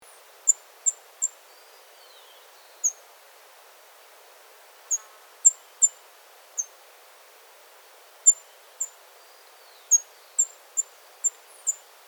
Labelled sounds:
Indigo Flowerpiercer (Diglossa indigotica)
- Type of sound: call
- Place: Road to San Jose del Palmar, Serrania de las Paraguas, Choco, Colombia
- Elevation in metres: 1800
- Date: 2008-07-31 12:10